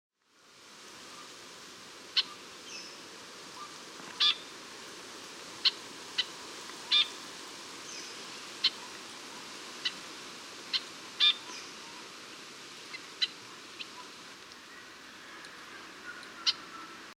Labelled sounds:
Golden-rumped Euphonia (Chlorophonia cyanocephala)
- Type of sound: call
- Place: Santa Laura pass, Salta, Argentina
- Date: 2013-10-16 11:00